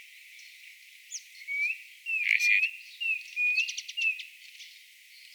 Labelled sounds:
Klaas's Cuckoo (Chrysococcyx klaas)
- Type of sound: song
- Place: Naivasha Town (near Naivasha), Naivasha, Nakuru County, Kenya
- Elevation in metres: 1900
- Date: 2022-04-12 07:00